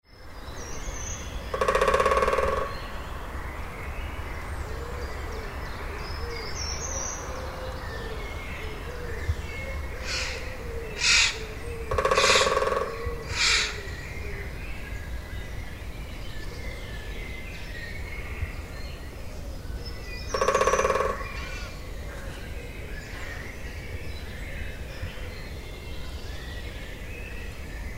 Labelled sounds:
Great Spotted Woodpecker (Dendrocopos major)
- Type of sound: drumming
- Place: Duinauwe, Wassenaar, ZH, Netherlands
- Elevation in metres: 1
- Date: 2011-04-09 07:10
- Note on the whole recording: In big Oak